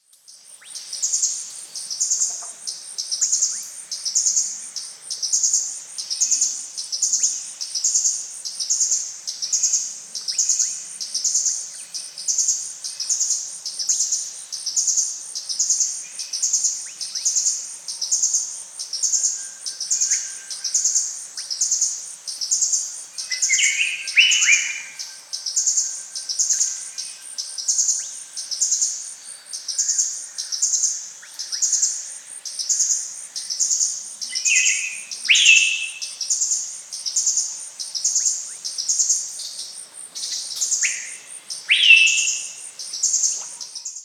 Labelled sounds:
Fire-breasted Flowerpecker (Dicaeum ignipectus)
- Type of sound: call
- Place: near Pha Kluay Mai Campground, Khao Yai National Park, Nakhon Ratchasima, Thailand
- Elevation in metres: 700
- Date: 2016-04-26 08:30